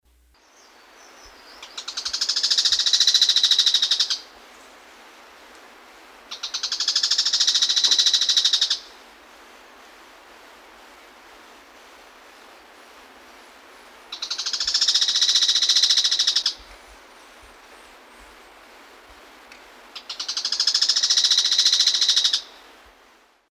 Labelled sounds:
Flammulated Treehunter (Thripadectes flammulatus)
- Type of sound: song
- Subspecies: flammulatus
- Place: Zamora-Chinchipe: Tapichalaca reserve, Quebrada Honda, Ecuador
- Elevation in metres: 2350